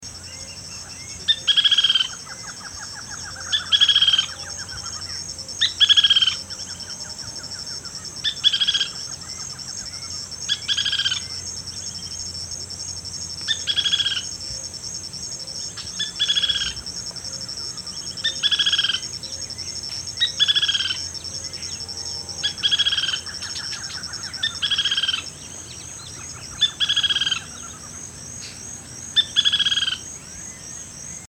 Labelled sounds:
Dark-breasted Spinetail (Synallaxis albigularis)
- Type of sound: song
- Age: adult
- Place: Iranduba, Amazonas, Brazil
- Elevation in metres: 10
- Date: 2020-12-13 07:00